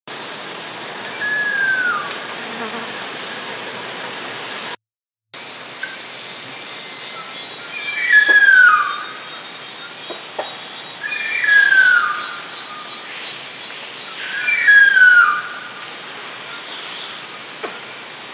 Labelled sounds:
Harpy Eagle (Harpia harpyja)
- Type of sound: Black Spider Monkey, Screaming Piha, White-throated Toucan, song
- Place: Serrania del Tigre, Madidi National Park, Iturralde, La Paz Department, Bolivia
- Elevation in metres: 700
- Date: 2004-08-30 11:12
- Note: Seen perched. Firt part natural recording of last call of four calls. Second part recorded after rebound playback (PLBK of ind. vocalization). Adult, photo is in DVD-ROM Birds of Bolivia